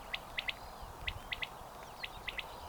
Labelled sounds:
Common Quail (Coturnix coturnix)
- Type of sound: song
- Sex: male
- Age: adult
- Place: Nord, France
- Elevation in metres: 20
- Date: 2020-05-04 07:00